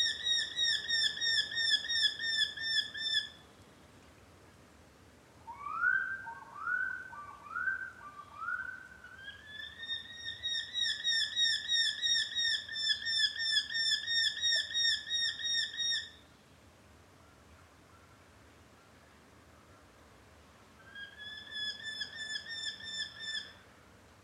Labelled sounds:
Eurasian Hobby (Falco subbuteo)